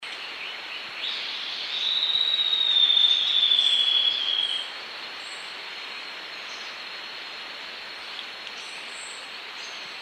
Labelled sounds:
Rufous-breasted Leaftosser (Sclerurus scansor)
- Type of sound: song
- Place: Rio Bonito de Cima - Nova Friburgo - RJ, Brazil
- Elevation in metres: 980
- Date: 2008-04-27 08:50